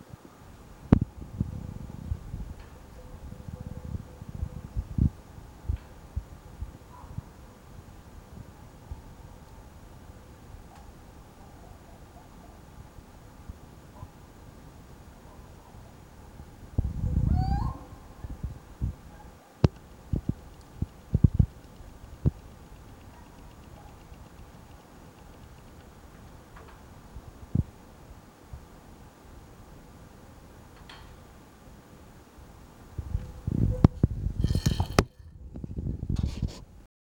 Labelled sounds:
Little Owl (Athene noctua)